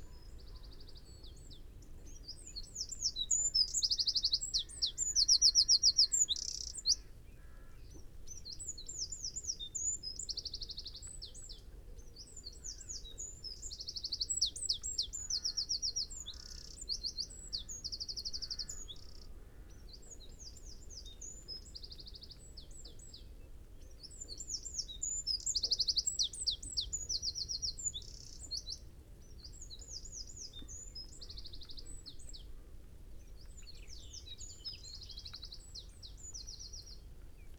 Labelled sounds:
Eurasian Wren (Troglodytes troglodytes)
- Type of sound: song